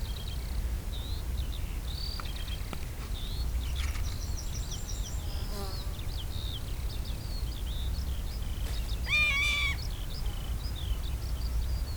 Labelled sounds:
Common Buzzard (Buteo buteo)